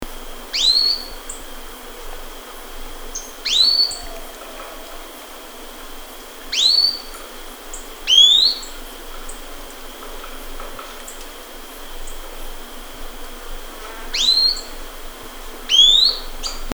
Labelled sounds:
Ochre-cheeked Spinetail (Synallaxis scutata)
- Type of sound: canto
- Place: Road to Remanso, Lençois, Lencois-BA, Bahia, Brazil
- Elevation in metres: 510
- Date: 2015-09-28 15:40
- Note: habitat:Mata Úmida; recorder:Sony PCM-M10; microphone:Sennheiser ME-066; volume setting:6.; weather:Ensolarado